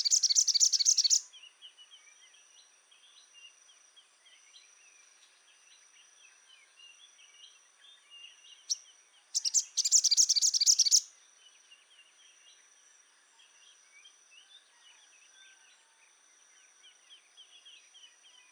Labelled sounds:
Olive-backed Sunbird (Cinnyris jugularis)
- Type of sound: song